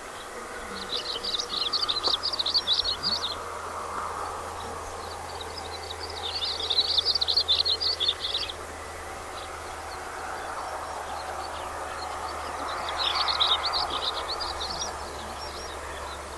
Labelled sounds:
Przevalski's Finch (Urocynchramus pylzowi)
- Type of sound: song